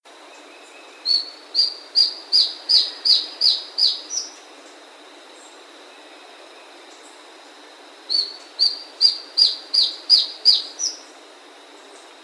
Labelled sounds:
Magdalena Antbird (Sipia palliata)
- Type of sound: Loudsong (natural)
- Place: Cerro Las Quinchas, Boyacá, Colombia
- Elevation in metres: 1400